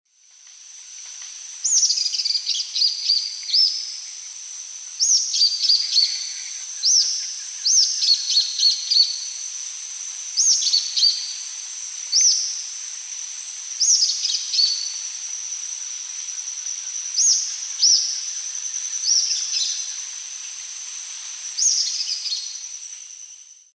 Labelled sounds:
Sulphury Flycatcher (Tyrannopsis sulphurea)
- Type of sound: agitated calls
- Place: Sucumbíos: 'La Selva Jungle Lodge', n bank Río Napo, Ecuador
- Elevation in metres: 220